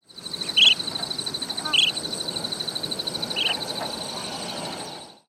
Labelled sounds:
Curlew Sandpiper (Calidris ferruginea)
- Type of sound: flight call
- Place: Karumba, Carpentaria Shire, Queensland, Australia
- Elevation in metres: 0
- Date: 2022-02-03 08:30